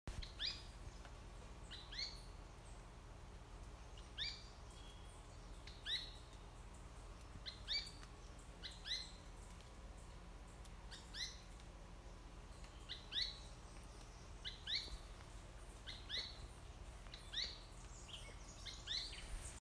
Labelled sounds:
Azara's Spinetail (Synallaxis azarae)
- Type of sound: song
- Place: Cosanga, Quijos, Provincia de Napo, Ecuador
- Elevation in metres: 2100
- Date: 2020-03-02 06:10
- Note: I heard this bird on two occasions, both this time and the previous day. It appeared to be a sort of wren or a bird low to the ground and was a light brown colour. I was unable to get a photo to help ID it but I did record it singing on both these occasions